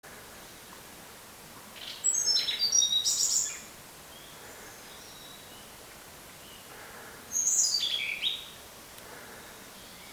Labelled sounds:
Pale-chinned Blue Flycatcher (Cyornis poliogenys)
- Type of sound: song
- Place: Tatkon, Yamethin, Naypyidaw Union Territory, Myanmar
- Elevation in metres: 440
- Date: 2015-10-28 10:00